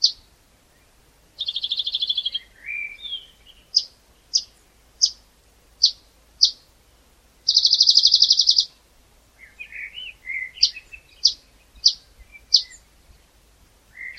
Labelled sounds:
Eastern Bonelli's Warbler (Phylloscopus orientalis)